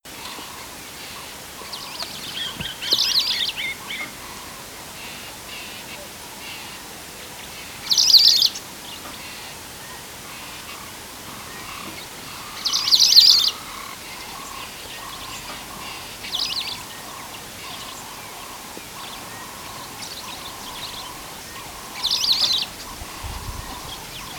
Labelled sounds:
White-throated Canary (Crithagra albogularis)
- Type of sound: call
- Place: Grahamstown, Western District, Eastern Cape, South Africa
- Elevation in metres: 400
- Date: 2015-06-06 10:00
- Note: Calls given by a small party of birds whilst foraging besides the road